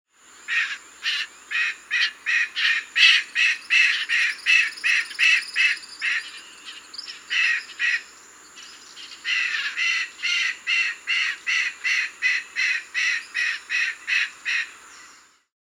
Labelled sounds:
Yellow-headed Caracara (Milvago chimachima)